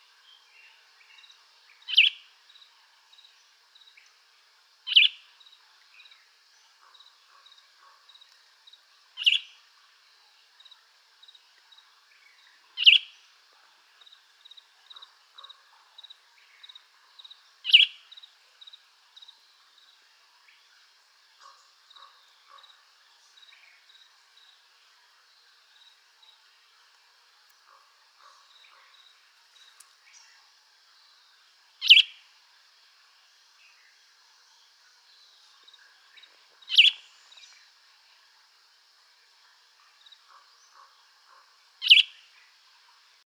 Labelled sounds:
Plumbeous Vireo (Vireo plumbeus)
- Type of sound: song